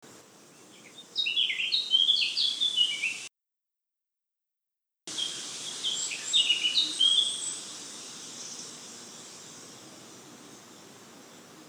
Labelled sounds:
Eurasian Blackcap (Sylvia atricapilla)
- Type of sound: song
- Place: Augsburg, Siebentischwald, east of past Behringer Hof, Germany
- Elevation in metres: 500
- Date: 2017-07-23 11:00
- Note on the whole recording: in mixed forest -- sound was trapped ...habi:'TANNE1-REWE' ...Regulus regulus at: 0:16 & Long-tailed Tit from: 1:01 min. ----- i tryed to record sound of moult-time in the wood ...i fastened for that 4 days my recorder at a low branch of a spruce (the wind in the tree is sometimes stronger to hear, sorry) > when i was at this place at 22.07.17 morning... nearly the only birds i heard, were juv. Phylloscopus collybita with their adults - and there was strong calm of birds in the forest. -- ....but when my recorder was alone in this habitat we hear quiet a lot of birds --and when in this seldom entered place... were people these days... the birds stopped singing and calling immediately for 1 hour and longer! ....>>> generally noted to moult: "The birds stop singing. Most birds already did, or sing infrequent. ---- Mating, nesting, breeding, feeding, caring. Exhausted. --- Renew worn plumage. --- Moult, fattening up for migration or the coming winter. ----- No need, no energy, no time to sing. Apart from silence, the only new sounds this time of year are those of juveniles and of some birds already returning from up north"